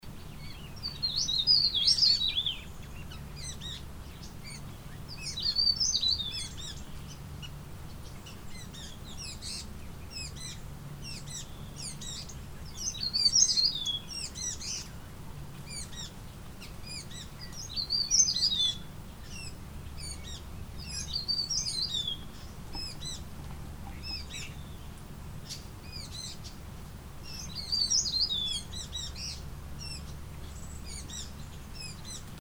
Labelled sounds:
Mountain Leaf Warbler (Phylloscopus trivirgatus)
- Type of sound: song
- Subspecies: parvirostris
- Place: Gunung Brinchang, Cameron Highlands, Pahang, Malaysia
- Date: 2010-06-04 8:00